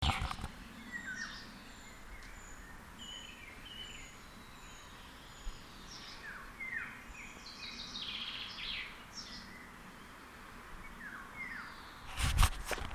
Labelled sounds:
Eurasian Golden Oriole (Oriolus oriolus)
- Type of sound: song
- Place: Šahy, Levice, Nitriansky kraj, Slovakia
- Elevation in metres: 100
- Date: 2018-06-30 06:30